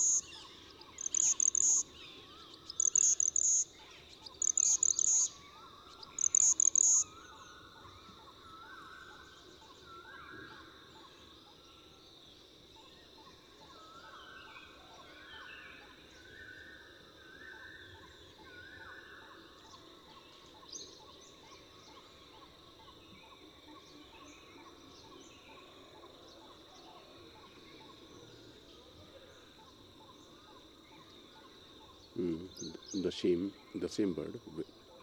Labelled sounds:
West Himalayan Bush Warbler (Locustella kashmirensis)
- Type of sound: song